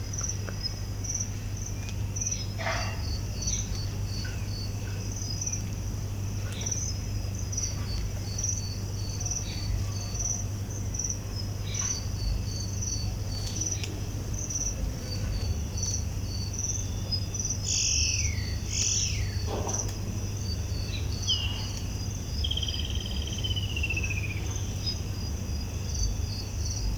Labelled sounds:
Chestnut-bellied Starling (Lamprotornis pulcher)